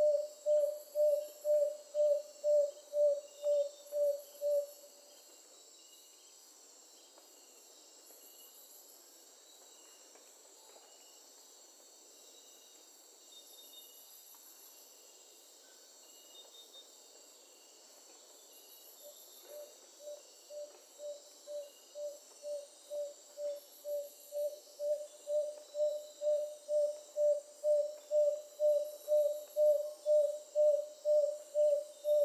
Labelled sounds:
Tawny-bellied Screech Owl (Megascops watsonii)
- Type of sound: song